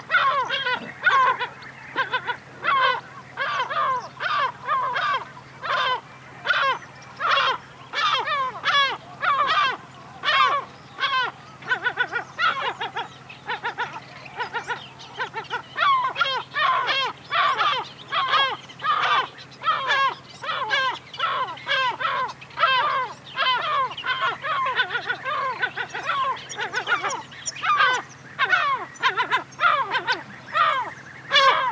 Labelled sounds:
Yellow-legged Gull (Larus michahellis)
- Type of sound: flight call